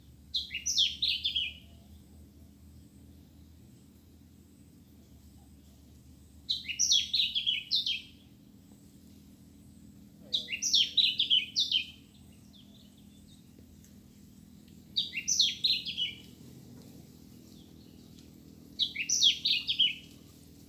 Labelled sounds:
Lemon-bellied Flyrobin (Microeca flavigaster)
- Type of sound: song
- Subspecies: flavigaster
- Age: adult
- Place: East Point, Darwin Municipality, Northern Territory, Australia
- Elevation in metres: 20
- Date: 2024-04-01 11:04
- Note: typical territorial song phrases; another bird of the same species can be heard singing in the distance